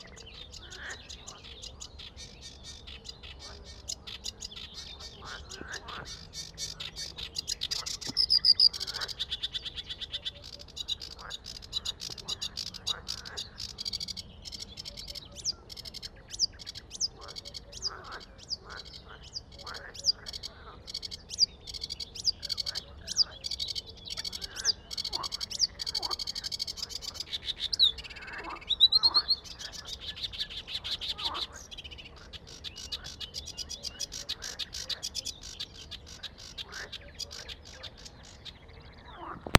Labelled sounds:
Sedge Warbler (Acrocephalus schoenobaenus)
- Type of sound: song